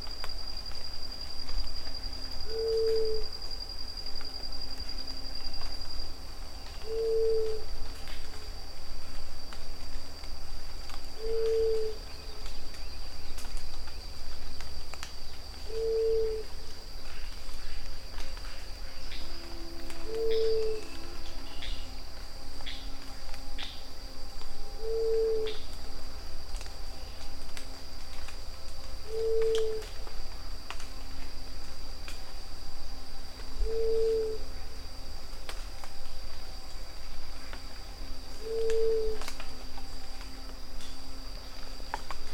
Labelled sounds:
Grey-fronted Dove (Leptotila rufaxilla)
- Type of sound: song